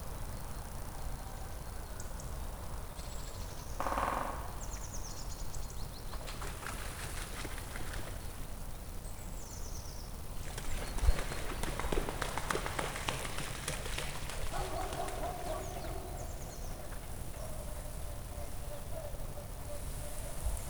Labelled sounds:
Great Spotted Woodpecker (Dendrocopos major)